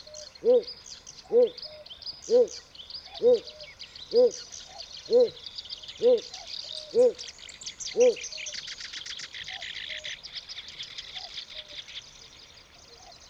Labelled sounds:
Von Schrenck's Bittern (Ixobrychus eurhythmus)
- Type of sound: song